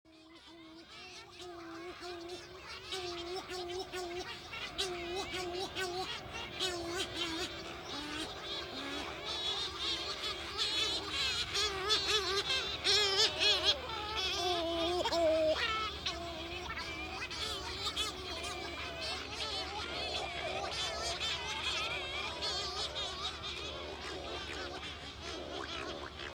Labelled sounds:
Cory's Shearwater (Calonectris borealis)
- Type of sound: song
- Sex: male
- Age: adult
- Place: Praia, Açores, Portugal
- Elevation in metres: 10
- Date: 2022-07-25 22:30